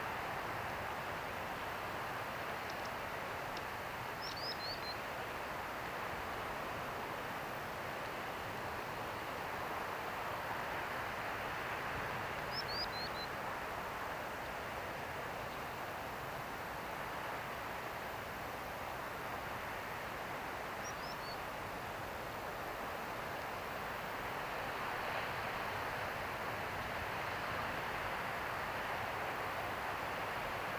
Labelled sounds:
Common Sandpiper (Actitis hypoleucos)